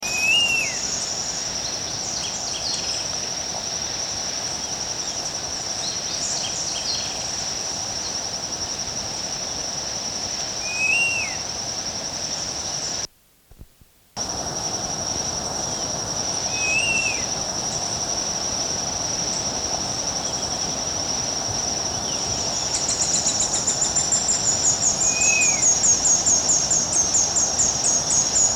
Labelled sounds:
Scaled Fruiteater (Ampelioides tschudii)
- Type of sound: song
- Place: near [Guayapi], west side of Andes on Pacific slope, Ecuador
- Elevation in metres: 1600
- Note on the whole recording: Previously published on AVoCet as AV10193. Certainty: 100%. ID determined by: seen. Habitat: remnant forest patch